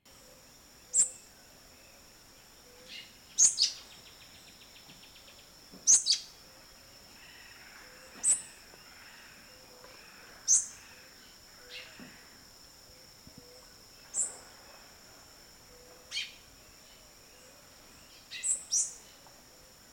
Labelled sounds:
Lemon-rumped Tanager (Ramphocelus icteronotus)